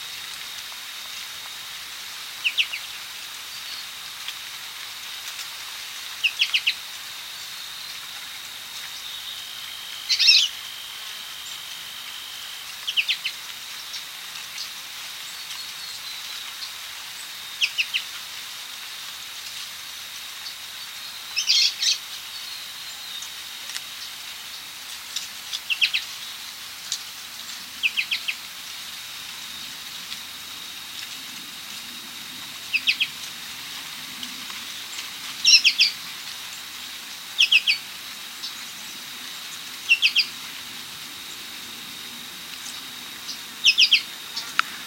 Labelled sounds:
American Goldfinch (Spinus tristis)